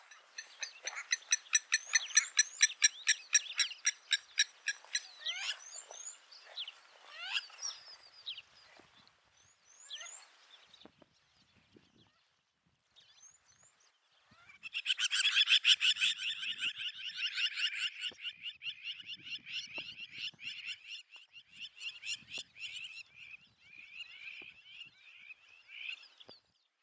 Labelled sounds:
Crowned Lapwing (Vanellus coronatus)
- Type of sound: alarm call, flight call
- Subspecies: coronatus
- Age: adult
- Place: Swara Plains Conservancy, Lukenya, Machakos County, Kenya
- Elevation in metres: 1600
- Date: 2020-02-01 11:00
- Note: Two birds calling, first on the ground then in flight